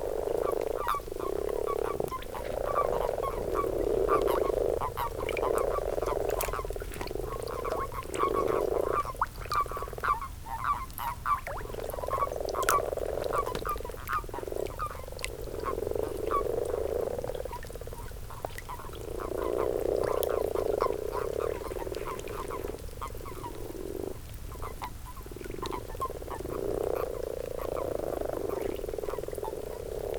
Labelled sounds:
Common Frog (Rana temporaria)
- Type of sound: advertisement call